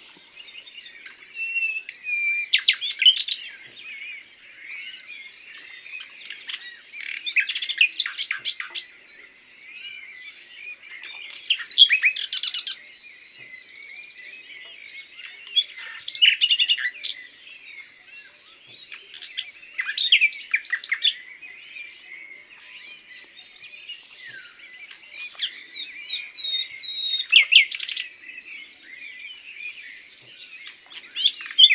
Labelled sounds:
Common Nightingale (Luscinia megarhynchos)
- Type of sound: song